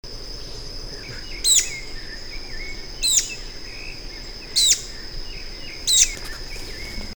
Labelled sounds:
Buff-browed Foliage-gleaner (Syndactyla rufosuperciliata)
- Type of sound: call
- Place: PP Urugua-i, Misiones, Argentina
- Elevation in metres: 320
- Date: 2002-11-20 06:36